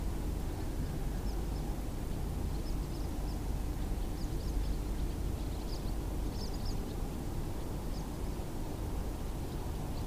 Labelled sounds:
Barn Swallow (Hirundo rustica)
- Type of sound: call
- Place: Hobro, Mariagerfjord Municipality, North Denmark Region, Denmark
- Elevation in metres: 20
- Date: 2022-08-08 21:27